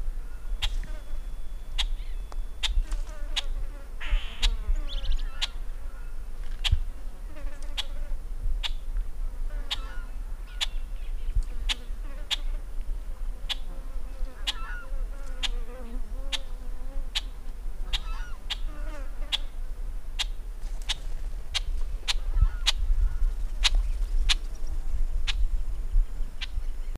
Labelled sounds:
Scarlet-headed Blackbird (Amblyramphus holosericeus)
- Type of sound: call